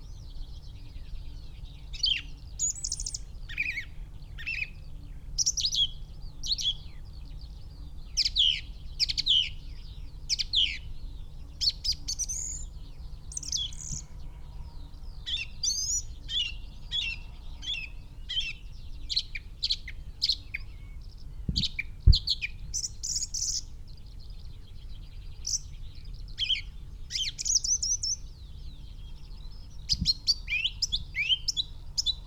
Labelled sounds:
Song Thrush (Turdus philomelos)
- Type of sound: song